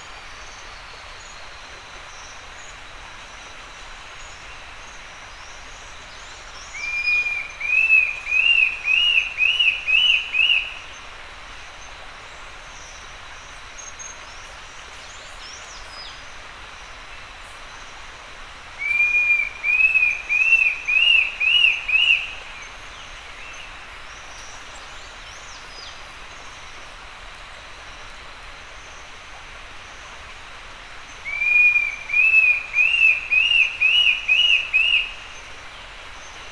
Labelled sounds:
Tufted Antshrike (Mackenziaena severa)